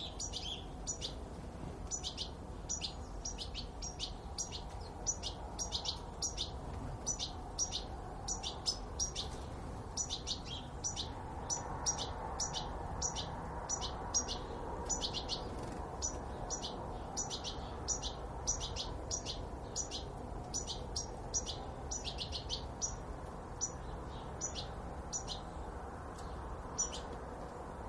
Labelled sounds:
European Goldfinch (Carduelis carduelis)